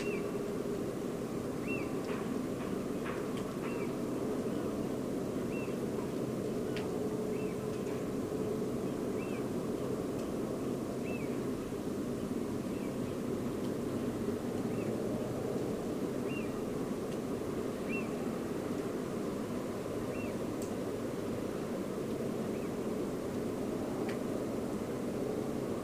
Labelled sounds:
Eurasian Oystercatcher (Haematopus ostralegus)
- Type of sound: call